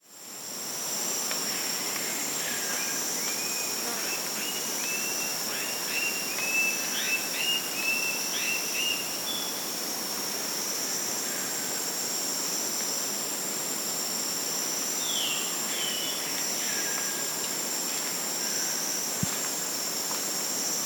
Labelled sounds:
Bronzy Jacamar (Galbula leucogastra)
- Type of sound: song
- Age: adult
- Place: Cabo Frio camp -- Biological Dynamics of Forest Fragments Project, Brazil
- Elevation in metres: 130
- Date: 2018-07-14 08:32